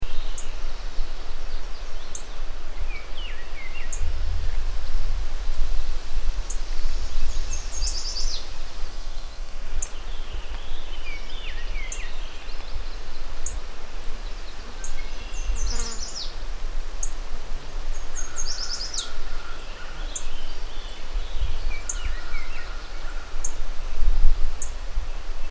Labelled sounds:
Clay-colored Sparrow (Spizella pallida)
- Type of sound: call
- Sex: male
- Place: North side of Whitesand Lake, Saskatchewan, Canada
- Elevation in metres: 550
- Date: 2013-06-18 17:30
- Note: tink calls while perched